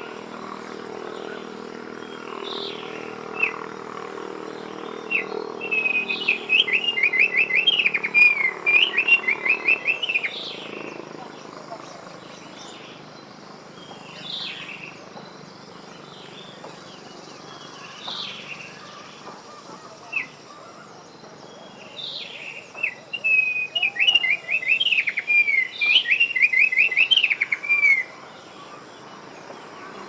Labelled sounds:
Thick-billed Heleia (Heleia crassirostris)
- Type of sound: song